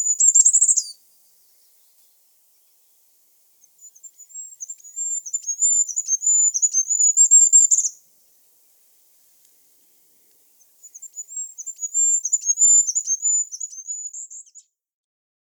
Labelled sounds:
Goldcrest (Regulus regulus)
- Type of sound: song